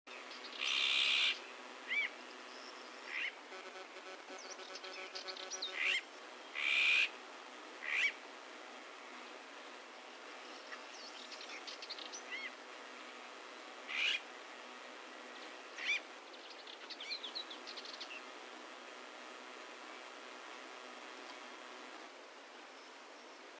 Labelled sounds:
Iberian Magpie (Cyanopica cooki)
- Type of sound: call
- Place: ruta del agua, guillena, sevilla, andalucía, Spain
- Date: 2015-06-03
- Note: Reclamos de un individuo al anochecer cerca de su dormidero comunal. Interferencias de un móvil filtradas, aunque no se pudieron eliminar totalmente. Bosque mediterráneo con acebuches, algunos pinos y algunas quercíneas. hay buen matorral de sotobosque y el suelo es rocoso y escarpado